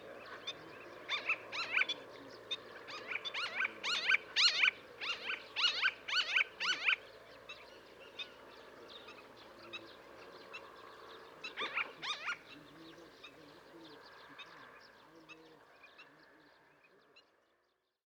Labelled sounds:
White-tailed Lapwing (Vanellus leucurus)
- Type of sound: call